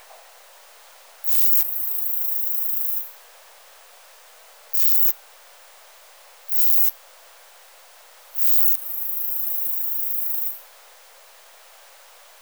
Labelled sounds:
Keeled Plump Bush-cricket (Isophya costata)
- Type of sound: calling song
- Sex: male
- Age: adult
- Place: Niederösterreich, Eichkogl near Mödling, Austria
- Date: 1980-07-08
- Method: studio recording
- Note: Filename: isco8004_125.wav; light: position-detection lamp; recorder: Racal; microphone: B&K 1/4?; tape no.: R80-2